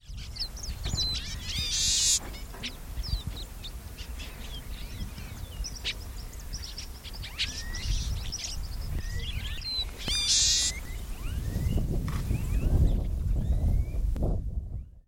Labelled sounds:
Red-breasted Blackbird (Leistes militaris)
- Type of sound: call
- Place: Los Llanos, Apure, Venezuela
- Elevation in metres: 90
- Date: 2012-02-02 00:00